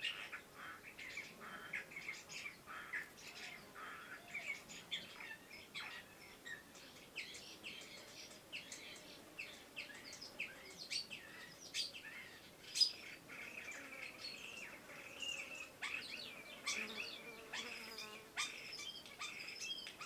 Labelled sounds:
Common Starling (Sturnus vulgaris)
- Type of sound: call